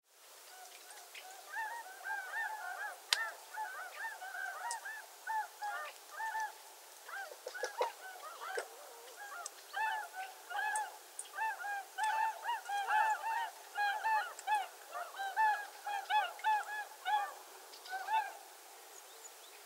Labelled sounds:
Tundra Swan (Cygnus columbianus)
- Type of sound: flight call
- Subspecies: bewickii
- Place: Lümanda vald, Saaremaa, Estonia
- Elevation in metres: 0
- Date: 2017-10-20 09:44